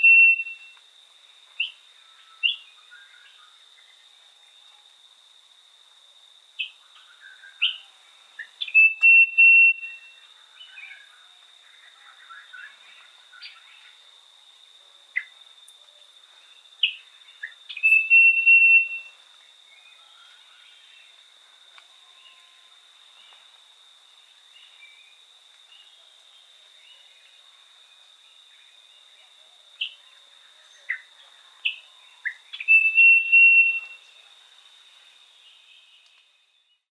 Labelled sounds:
Scaly-breasted Illadopsis (Illadopsis albipectus)